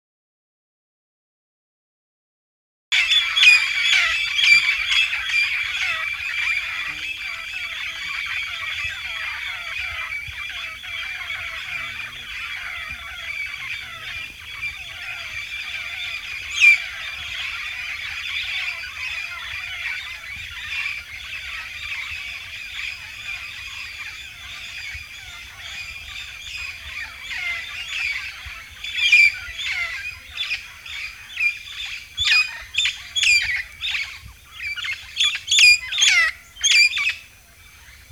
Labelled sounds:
Red-lored Amazon (Amazona autumnalis)
- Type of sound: call